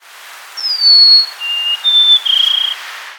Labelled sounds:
Golden-crowned Sparrow (Zonotrichia atricapilla)
- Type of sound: song
- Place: Nonda Creek, near Muncho Lake, Northern Rocky Mountains, British Columbia, Canada
- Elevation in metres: 1627
- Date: 2003-07-11 13:10